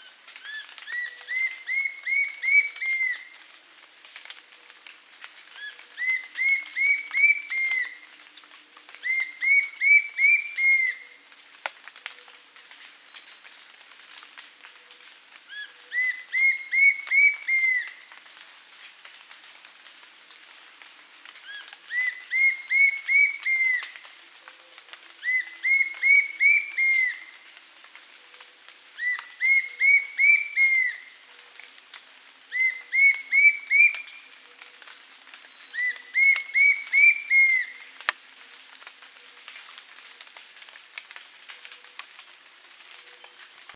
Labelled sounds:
Citron-bellied Attila (Attila citriniventris)
- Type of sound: song